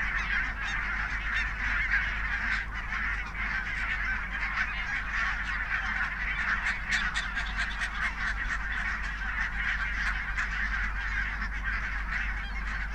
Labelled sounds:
Barnacle Goose (Branta leucopsis)